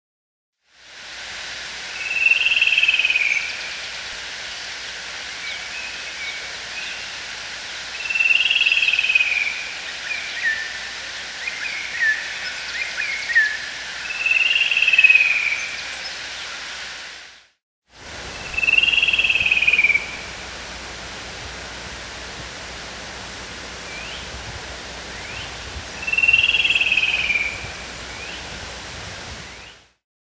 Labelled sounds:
Fan-tailed Cuckoo (Cacomantis flabelliformis)
- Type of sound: call, song
- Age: adult
- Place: Below Tari Gap, Southern Highlands Province, Papua New Guinea
- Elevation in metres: 2300
- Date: 1993-10-07 08:00
- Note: This was the response to playback. Originally they were recorded from substantial distance and flew in after playback